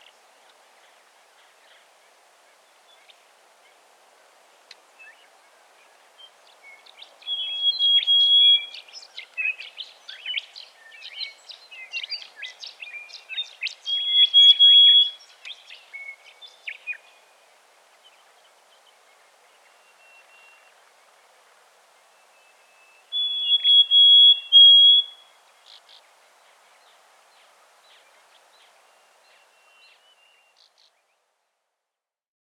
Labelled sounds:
Pied Honeyeater (Certhionyx variegatus)
- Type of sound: song